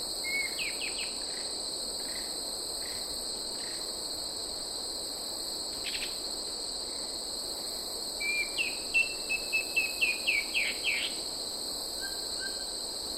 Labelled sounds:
Imeri Warbling Antbird (Hypocnemis flavescens)